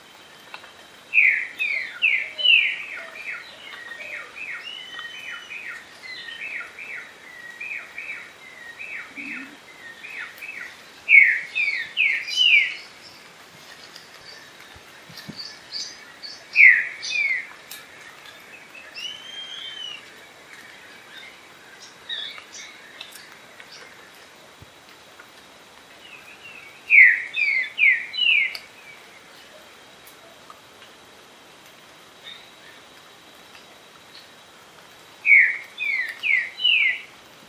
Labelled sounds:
Green-winged Saltator (Saltator similis)
- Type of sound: song
- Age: adult
- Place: Nerópolis, Goiás-Fundação Paulo de Tarso, Brazil
- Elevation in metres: 850
- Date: 2020-06-01 7:49